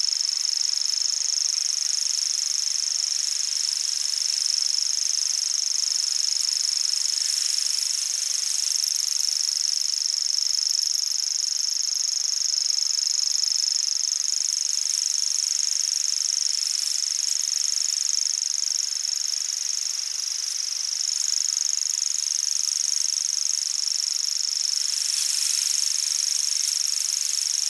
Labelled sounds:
Common Grasshopper Warbler (Locustella naevia)
- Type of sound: song